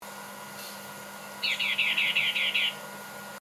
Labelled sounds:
Jamaican Euphonia (Euphonia jamaica)
- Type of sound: call
- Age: adult
- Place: Drapers, Portland Parish, Jamaica
- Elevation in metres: 130
- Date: 2022-12-19 16:00
- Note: about 5m away in hotel gardens surrounded by forest, some sort of generator or water pump in the background